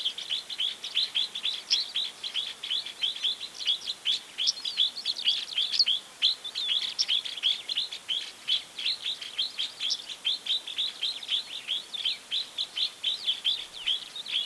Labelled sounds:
Eastern Rock Nuthatch (Sitta tephronota)
- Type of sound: alarm call